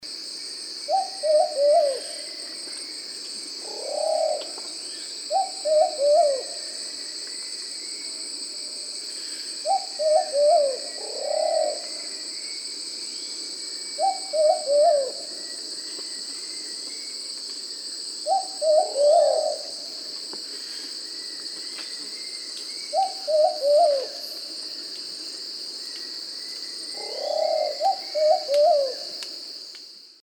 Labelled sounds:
Plumbeous Pigeon (Patagioenas plumbea)
- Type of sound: call, song
- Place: Rio Javarí, AM. Reserva Natural Palmarí, Brazil
- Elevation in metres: 80
- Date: 2003-09-21
- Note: Terra firme forest. Two birds